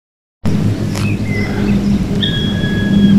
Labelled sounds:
Black Woodpecker (Dryocopus martius)
- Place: Arrondissement de Grenoble (near Revel), Isere, Auvergne-Rhône-Alpes, France
- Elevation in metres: 1200
- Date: 2024-02-29 17:00